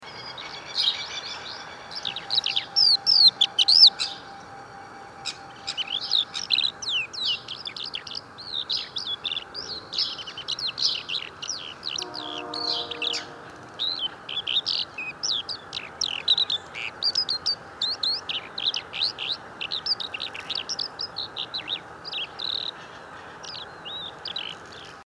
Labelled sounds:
Eurasian Skylark (Alauda arvensis)
- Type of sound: song
- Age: adult
- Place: Highfield Road (near Ambleside), Devonport City Council, Tasmania, Australia
- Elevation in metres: 40
- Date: 2020-07-01 09:00